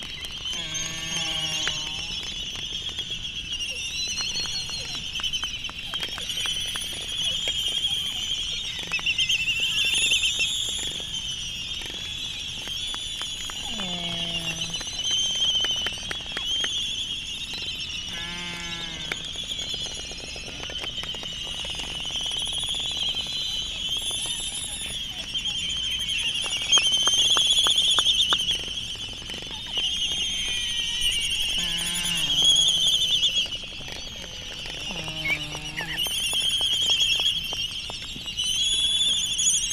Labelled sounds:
Laysan Albatross (Phoebastria immutabilis)